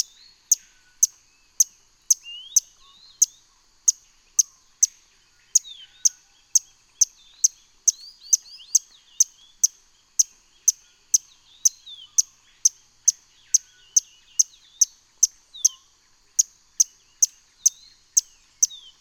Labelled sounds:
Yellow-browed Tody-Flycatcher (Todirostrum chrysocrotaphum)
- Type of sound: song